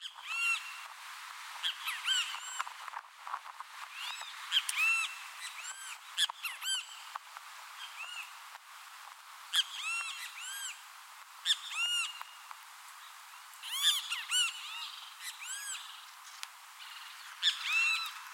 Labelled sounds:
Great Kiskadee (Pitangus sulphuratus)
- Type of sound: song
- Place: Guanacaste, Costa Rica
- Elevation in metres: 10
- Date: 2015-03-24 07:00
- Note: Can't add much detail. Many Great Kiskadee in area, very vocal and wanted to get them in my records